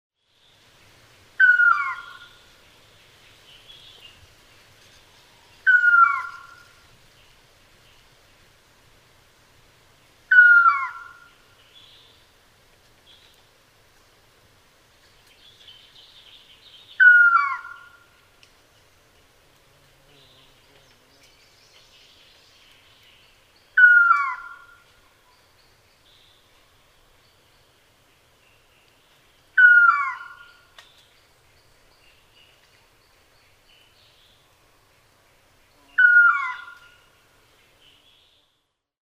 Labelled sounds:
Red-breasted Coua (Coua serriana)
- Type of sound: call
- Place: Andasibe-Mantadia National Park, Toamasina, Madagascar
- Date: 2012-10-26 11:00